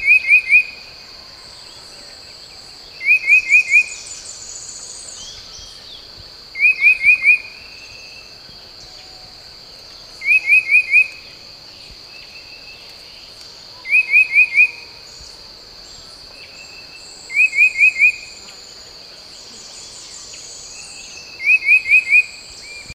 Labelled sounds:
Yellow-browed Shrike-Vireo (Vireolanius eximius)
- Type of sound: song